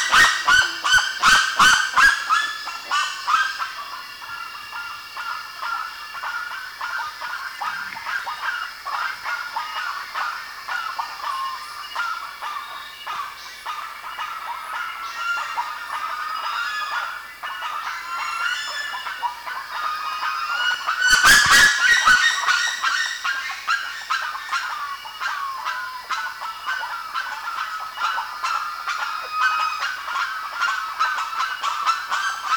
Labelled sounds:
Cauca Guan (Penelope perspicax)